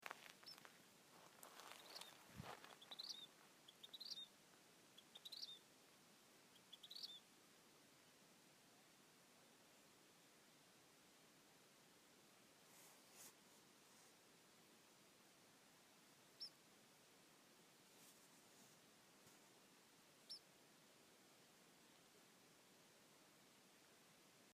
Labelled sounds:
Vermilion Flycatcher (Pyrocephalus obscurus)
- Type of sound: call, song
- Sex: male
- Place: Proctor Rd, Pima County, Arizona, United States
- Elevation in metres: 1300
- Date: 2016-05-20 19:30
- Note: Singing and calling from a mesquite about 10' from me